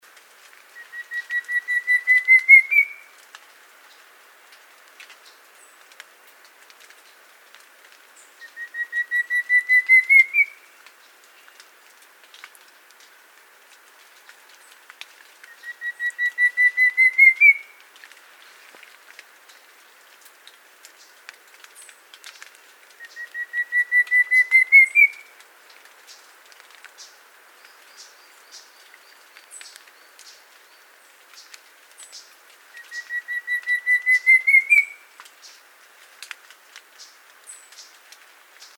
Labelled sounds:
Speckle-breasted Antpitta (Cryptopezus nattereri)
- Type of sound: song
- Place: Itatiaia NP, RJ, Brazil
- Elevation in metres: 1700
- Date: 2005-05-22 11:05
- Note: Response to playback of XC11611